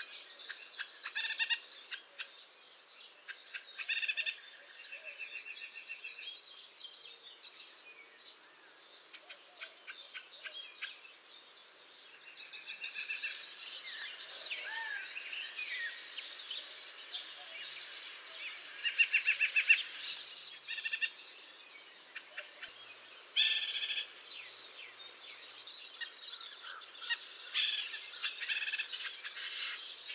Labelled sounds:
White-breasted Nuthatch (Sitta carolinensis)